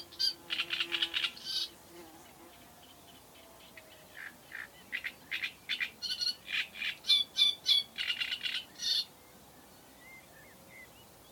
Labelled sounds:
Great Reed Warbler (Acrocephalus arundinaceus)
- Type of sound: song